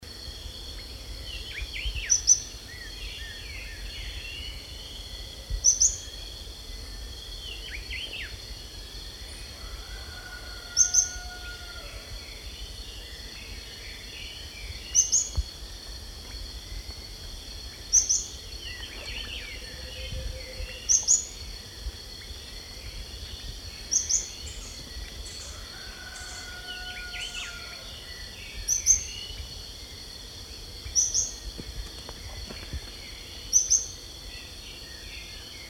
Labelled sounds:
Tropical Kingbird (Tyrannus melancholicus)
- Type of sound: call
- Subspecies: melancholicus
- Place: Zamora-Chinchipe: E Chito Juntas, Ecuador
- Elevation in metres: 1190
- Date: 2004-02-14 08:00
- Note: Edge of semi-humid forest